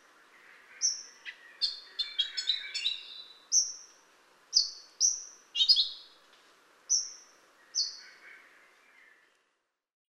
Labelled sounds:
White-tailed Crested Flycatcher (Elminia albonotata)
- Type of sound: song